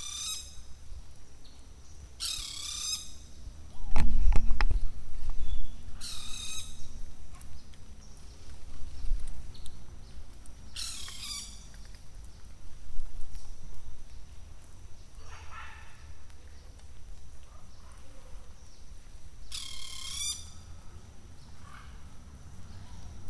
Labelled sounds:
Boat-billed Flycatcher (Megarynchus pitangua)
- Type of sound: call